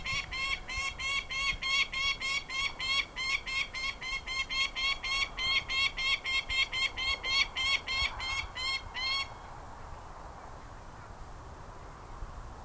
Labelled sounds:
Peregrine Falcon (Falco peregrinus)
- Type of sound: alarm call, flight call
- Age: adult
- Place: Kroonhoek, Zedelgem, Belgium
- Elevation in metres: 10
- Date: 2021-06-24 21:09
- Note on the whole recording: Parent alarming near nest, where two juveniles were seen stretching and flapping their wings a day before. A week later, an adult flew off similarly and perched near a fledged juvenile (point location indicative); same nest, four weeks earlier: XC691151